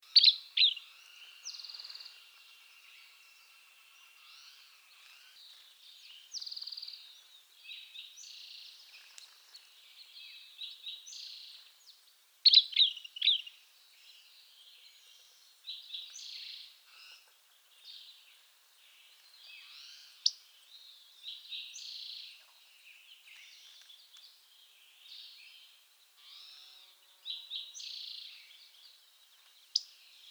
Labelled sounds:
Buff-breasted Flycatcher (Empidonax fulvifrons)
- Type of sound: call, song phrases
- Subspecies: pygmaeus
- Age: adult
- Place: West Turkey Creek, Chiricahua Mtns, Cochise County, Arizona, United States
- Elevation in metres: 2000
- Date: 2020-07-01 07:02